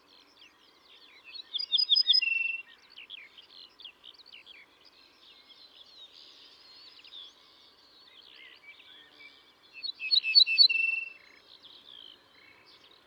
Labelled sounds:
Ortolan Bunting (Emberiza hortulana)
- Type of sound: song